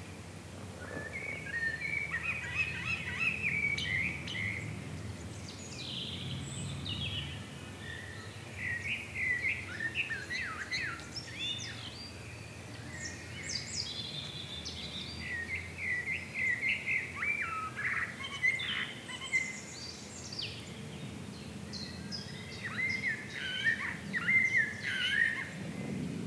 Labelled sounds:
Common Blackbird (Turdus merula)